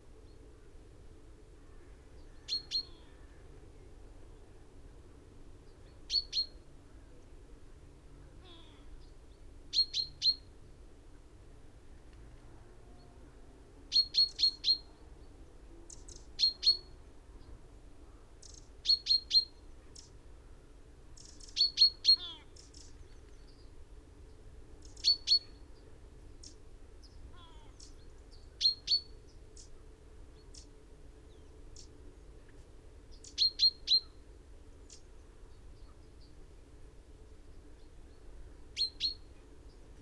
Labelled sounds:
Common Chaffinch (Fringilla coelebs)